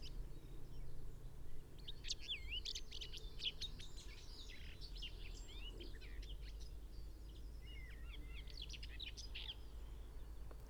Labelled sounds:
Common Whitethroat (Curruca communis)
- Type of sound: song
- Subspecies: communis
- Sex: male
- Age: adult
- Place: Ryedale District (near West Lutton), North Yorkshire, England, United Kingdom
- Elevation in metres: 100
- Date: 2022-05-21 08:33